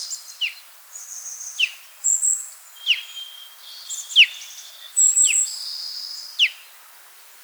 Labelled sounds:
Western Osprey (Pandion haliaetus)
- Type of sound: call
- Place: Thornton Creek Ravine, Seattle, King County, Washington, United States
- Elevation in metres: 60
- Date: 2020-04-19 8:32